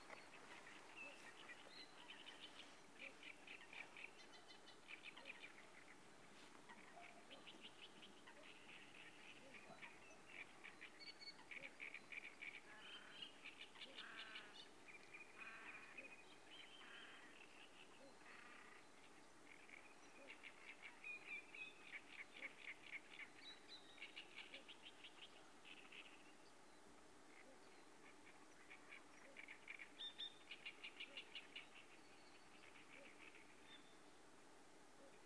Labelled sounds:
Great Reed Warbler (Acrocephalus arundinaceus)
- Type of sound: song
- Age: adult
- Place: Limni Mikri Prespa, Greece
- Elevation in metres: 850
- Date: 2022-05-04 18:00
- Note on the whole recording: Song heard in a reed bed bordering the lake